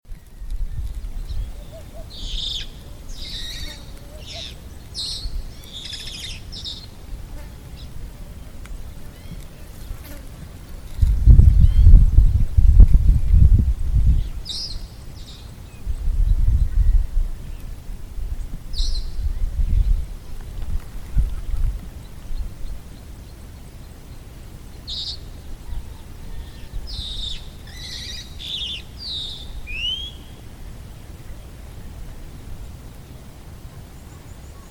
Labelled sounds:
Senegal Parrot (Poicephalus senegalus)
- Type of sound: call
- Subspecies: senegalus
- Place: Zam area, Burkina Faso
- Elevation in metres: 280
- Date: 2011-05-15 07:45